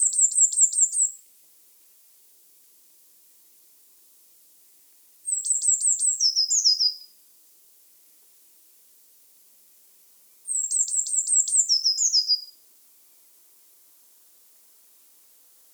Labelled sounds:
Eurasian Blue Tit (Cyanistes caeruleus)
- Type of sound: song